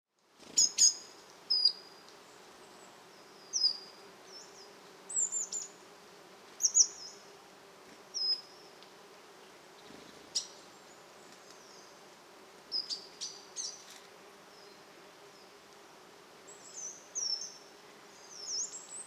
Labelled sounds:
Coal Tit (Periparus ater)
- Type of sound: call
- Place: Sainte-Colombe-sur-Guette, Aude, Occitanie, France
- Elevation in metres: 1300
- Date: 2022-10-30 15:00